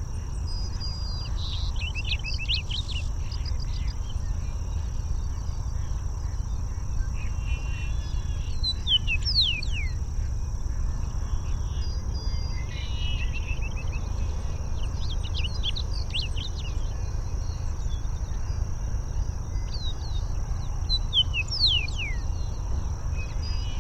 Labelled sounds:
Eastern Meadowlark (Sturnella magna)
- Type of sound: song